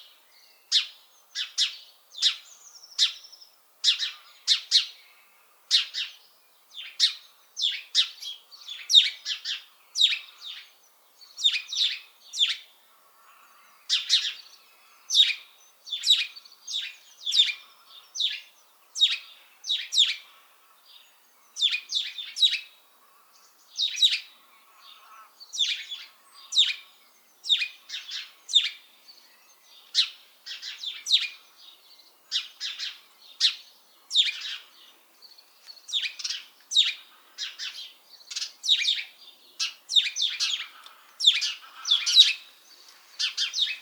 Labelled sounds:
House Sparrow (Passer domesticus)
- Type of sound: song